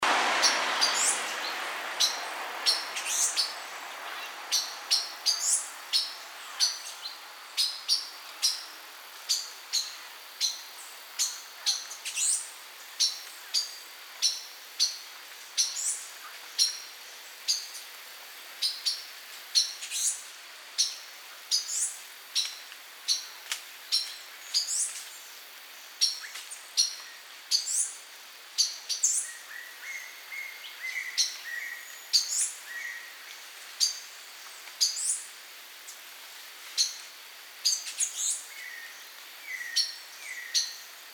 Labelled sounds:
Huallaga Tanager (Ramphocelus melanogaster)
- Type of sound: call
- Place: Afluente, San Martin, Peru
- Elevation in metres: 1400
- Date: 2013-07-01 11:00
- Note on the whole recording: Response to playback from a male perched about 12m up in trees at edge of subtropical forest along road